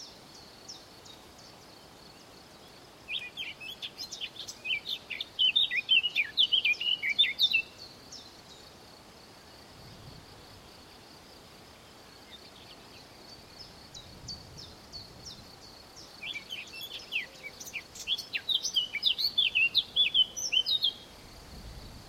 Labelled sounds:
Eurasian Blackcap (Sylvia atricapilla)
- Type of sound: song